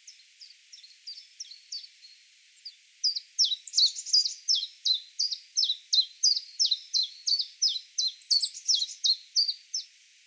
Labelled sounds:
Common Chiffchaff (Phylloscopus collybita)
- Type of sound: song